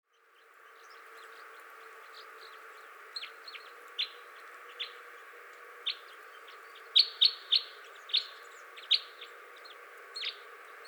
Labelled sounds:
Red Crossbill (Loxia curvirostra)
- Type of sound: call
- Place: Działdowo, Działdowo County, Warmian-Masurian Voivodeship, Poland
- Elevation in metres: 180
- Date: 2014-02-16 09:00